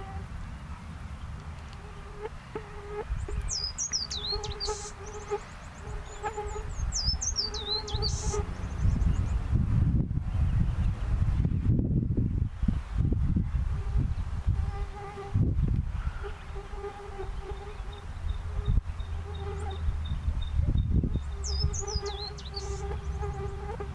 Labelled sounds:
Fairy Flycatcher (Stenostira scita)
- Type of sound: call